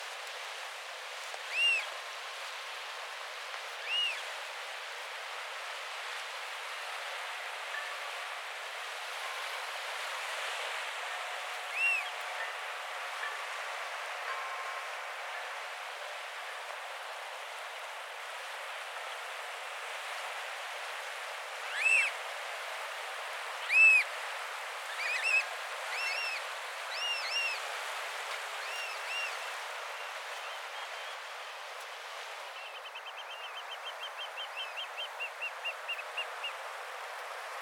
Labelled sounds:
American Oystercatcher (Haematopus palliatus)
- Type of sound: call
- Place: Sandy Hook, Monmouth Co., NJ, United States
- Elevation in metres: 0
- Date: 2022-03-25 08:30